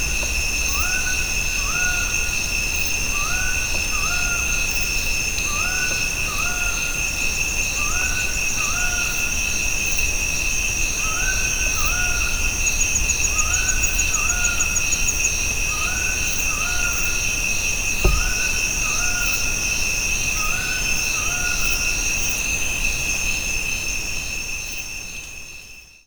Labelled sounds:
Laughing Falcon (Herpetotheres cachinnans)
- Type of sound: song